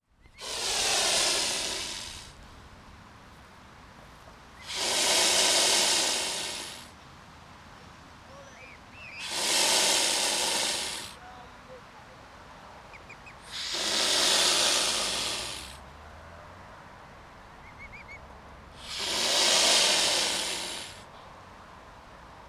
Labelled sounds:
Mute Swan (Cygnus olor)
- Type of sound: aggressive call, call
- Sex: female
- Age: juvenile
- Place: Tychy, Tychy, śląskie, Poland
- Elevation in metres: 260
- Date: 2019-07-11 14:05
- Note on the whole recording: City park with ponds, female with 5 juveniles resting on the grass, ZOOM H1n